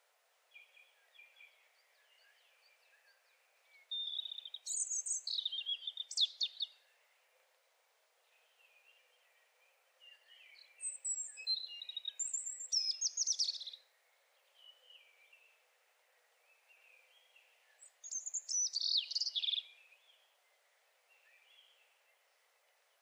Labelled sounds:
European Robin (Erithacus rubecula)
- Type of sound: song